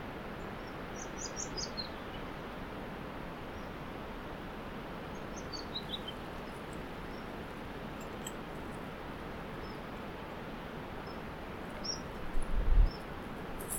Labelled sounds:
Brown Woodland Warbler (Phylloscopus umbrovirens)
- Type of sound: song
- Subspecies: alpinus
- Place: Rwenzori Mountains, Western Region, Uganda
- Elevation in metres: 3300
- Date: 2023-06-28 09:30